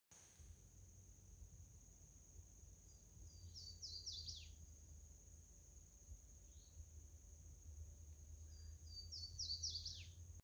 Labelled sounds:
Swainson's Warbler (Limnothlypis swainsonii)
- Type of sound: song
- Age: adult
- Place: Ruffner Mountain (near Irondale), Jefferson County, Alabama, United States
- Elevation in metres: 260
- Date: 2020-08-03 08:20